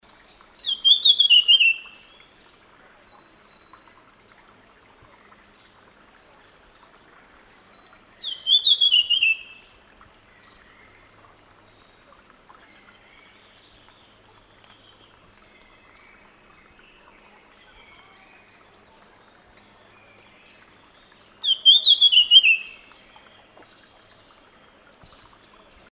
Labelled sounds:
Dusky Fulvetta (Schoeniparus brunneus)
- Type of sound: song
- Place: Emei Shan National Park, Sichuan, China
- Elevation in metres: 900
- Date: 2006-05-06 19:00